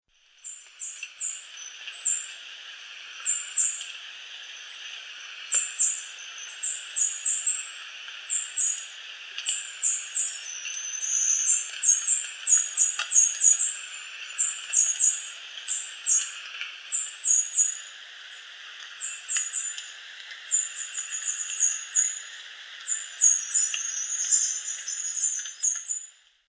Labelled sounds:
Olive Finch (Arremon castaneiceps)
- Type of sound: call, song
- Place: Nariño: Río Ñambí, Colombia
- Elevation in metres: 1250